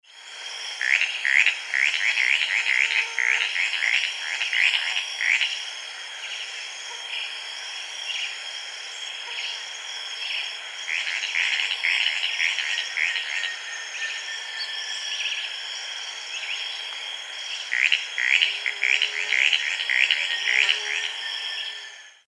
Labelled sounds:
Black-tailed Tityra (Tityra cayana)
- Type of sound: song
- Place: Ocampos, San Rafael, Itapua, Paraguay
- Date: 2001-10-16